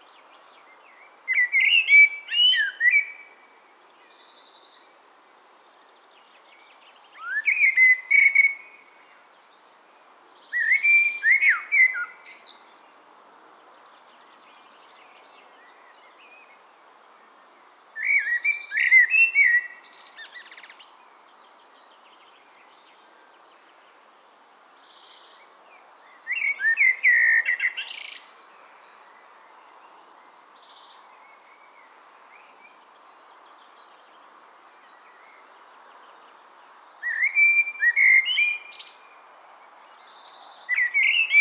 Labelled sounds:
Common Blackbird (Turdus merula)
- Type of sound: song